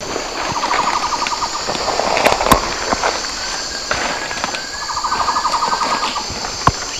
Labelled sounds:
Thrush-like Antpitta (Myrmothera campanisona)
- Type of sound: song
- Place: Sacha Lodge, Rio Napo, Orellana, Ecuador
- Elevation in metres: 250
- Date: 1998-03-04
- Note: Spontaneous song